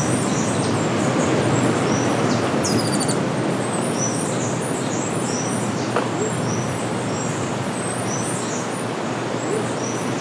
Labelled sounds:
Trinidad Motmot (Momotus bahamensis)
- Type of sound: song